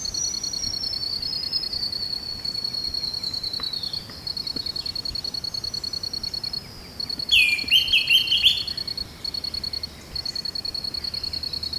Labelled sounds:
Greenish Schiffornis (Schiffornis virescens)
- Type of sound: song